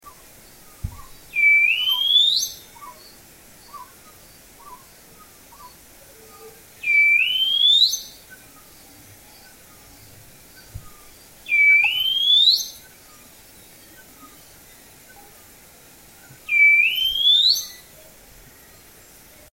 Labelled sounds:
Blue-winged Laughingthrush (Trochalopteron squamatum)
- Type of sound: song
- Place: Morong, Bhutan
- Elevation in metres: 2200
- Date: 2011-05-04 6:36